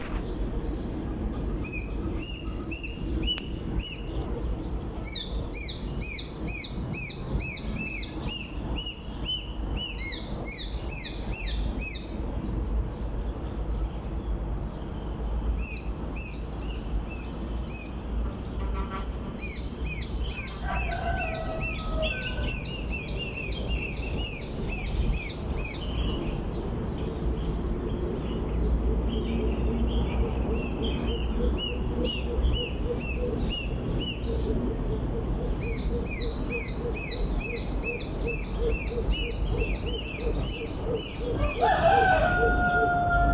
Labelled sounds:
Shikra (Accipiter badius)
- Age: adult
- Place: University Campus, Maiduguri, Borno, Nigeria
- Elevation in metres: 340
- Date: 2020-09-26 07:00
- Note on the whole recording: Two individuals interacting and flying around